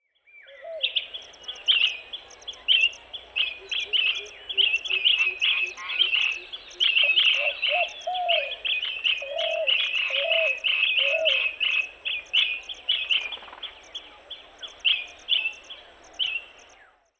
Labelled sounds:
Chestnut-headed Bee-eater (Merops leschenaulti)
- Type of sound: call
- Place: Chitwan (near Ratnanagar), Narayani, Central Region, Nepal
- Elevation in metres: 190
- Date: 2012-03-29 09:00